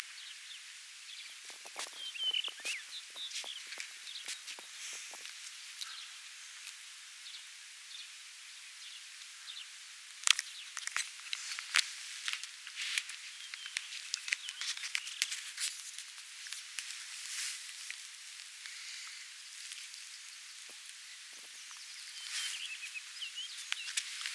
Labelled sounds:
Blue Rock Thrush (Monticola solitarius)
- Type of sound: song
- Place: Chania, Crete, Greece
- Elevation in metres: 1200
- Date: 2023-04-07 12:30